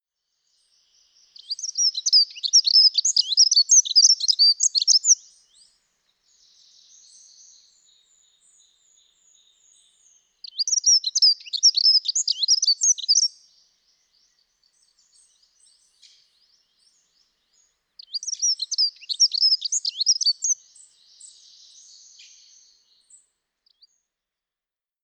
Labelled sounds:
Dunnock (Prunella modularis)
- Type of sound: song
- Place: Norra Långsbo, Delsbo, Hälsingland, Sweden
- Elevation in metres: 50
- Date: 2021-06-29 06:20
- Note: Recorded: General observations: Mixed deciduous and coniferous forest next to a lake. The dunnock sings three stanzas from the top of a birch tree and then flies approximately 50 metres to another tree where it continues to sing. The first three stanzas are captured in this recording. Clear skies. Temperature: 14°C/57.2°F. Northeasterly wind, light breeze. Other distinguishable species: Sound classification and rendering: Svensson, Mullarney and Zetterström, 2009, Collins Bird Guide, Second Edition, HarperCollinsPublishers Recording equipment: Dodotronic Hi-sound Stereo AOL Parabolic Microphone, Sony PCM-A10 Recorder